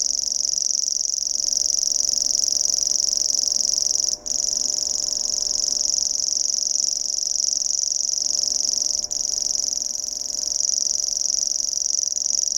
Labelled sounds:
Common Grasshopper Warbler (Locustella naevia)
- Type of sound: song